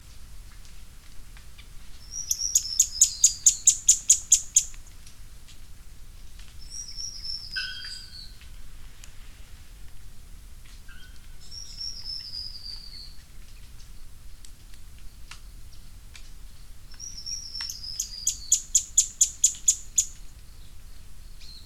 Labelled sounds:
Ochre-breasted Foliage-gleaner (Anabacerthia lichtensteini)
- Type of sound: song
- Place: Itapoá - Volta Velha, Santa Catarina, Brazil
- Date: 2004-08-10 10:15
- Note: ID certainty 100%. (Archiv. tape 334 side B track 5 seq. A)